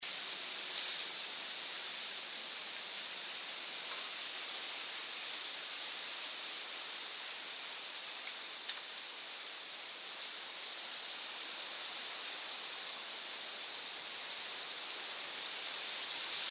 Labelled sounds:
Golden-breasted Fruiteater (Pipreola aureopectus)
- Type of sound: call?
- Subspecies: festiva
- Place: Cortada de Maya road, Colonia Tovar, Aragua, Venezuela
- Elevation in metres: 2200
- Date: 2005-10-11 11:00